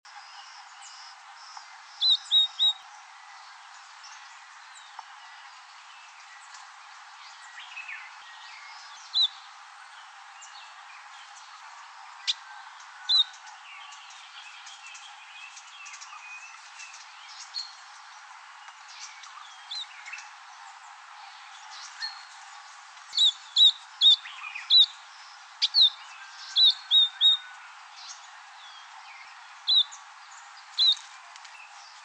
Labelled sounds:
Red-billed Firefinch (Lagonosticta senegala)
- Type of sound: call
- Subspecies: ruberrima
- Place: Langata, Nairobi, Kenya
- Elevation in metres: 1810
- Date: 2014-10-30 07:20